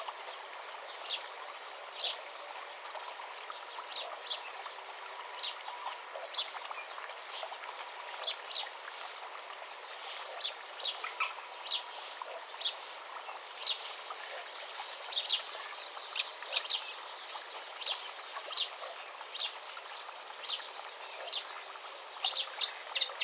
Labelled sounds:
Red Avadavat (Amandava amandava)
- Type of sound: call
- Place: Herdade da Alfarofia, Elvas, Portalegre, Portugal
- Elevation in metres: 170
- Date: 2023-05-08 10:30